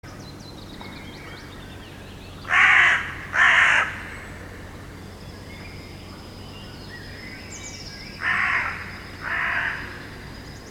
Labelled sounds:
Hooded Crow (Corvus cornix)
- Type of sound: call
- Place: Kokshamary, Zvenigovsky District, Mari El Republic, Russian Federation
- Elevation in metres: 50
- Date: 2021-05-11 06:00